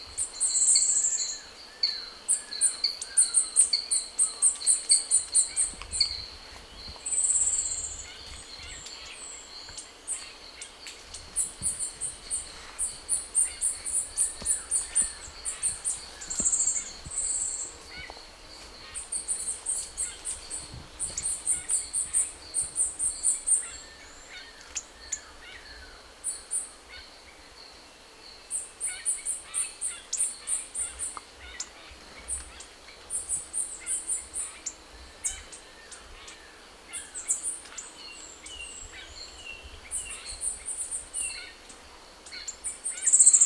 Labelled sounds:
Wedge-tailed Jery (Hartertula flavoviridis)
- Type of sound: call